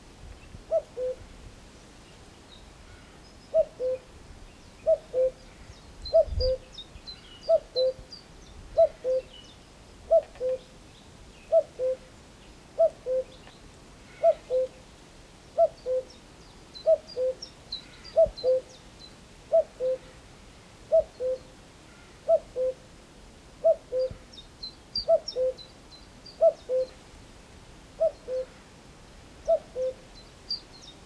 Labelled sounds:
Common Cuckoo (Cuculus canorus)
- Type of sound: song
- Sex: male
- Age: adult
- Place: Căpeți, Sovata, Mureș County, Romania
- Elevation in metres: 700
- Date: 2022-05-15 12:01